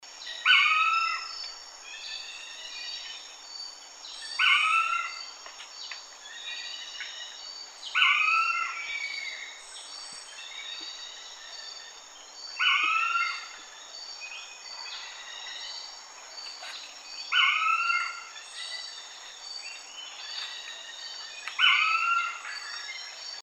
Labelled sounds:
Blue-headed Pitta (Hydrornis baudii)
- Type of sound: call
- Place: Borneo Rainforest Lodge, Danum Valley, Sabah, Malaysia
- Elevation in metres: 150
- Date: 2008-06-21